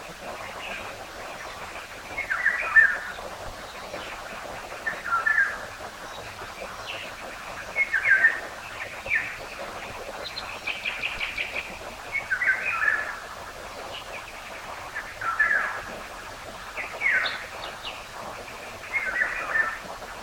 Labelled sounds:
Eurasian Golden Oriole (Oriolus oriolus)
- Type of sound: song